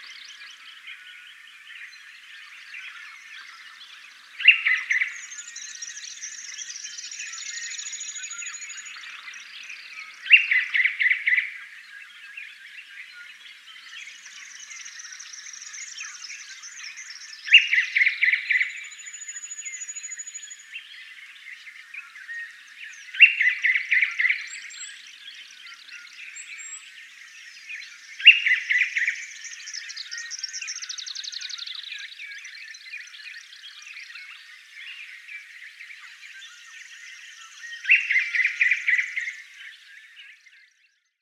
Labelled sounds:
Hooded Robin (Melanodryas cucullata)
- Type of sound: song